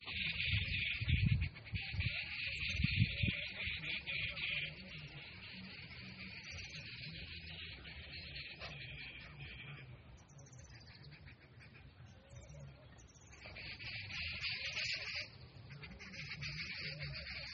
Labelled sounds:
Arrow-marked Babbler (Turdoides jardineii)
- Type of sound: call
- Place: Mandegee farm, oloitoktok, Kenya
- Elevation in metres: 1500
- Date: 2023-10-22 9:21